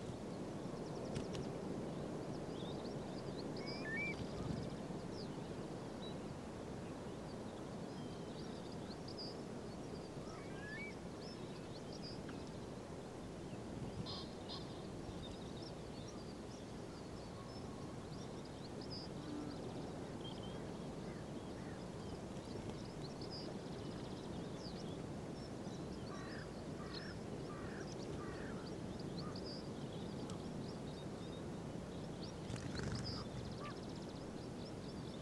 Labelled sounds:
Dunnock (Prunella modularis)
- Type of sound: song